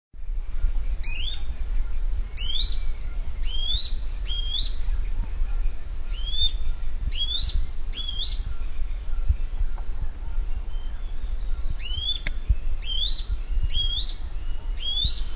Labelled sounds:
Grey-crowned Flatbill (Tolmomyias poliocephalus)
- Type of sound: day song?
- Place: ARCC, Madre de Dios, Peru
- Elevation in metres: 250
- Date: 2010-11-04 07:00